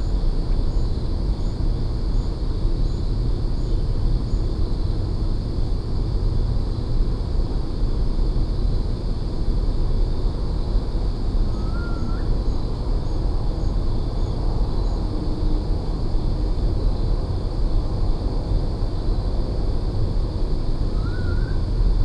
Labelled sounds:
Eastern Screech Owl (Megascops asio)
- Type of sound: call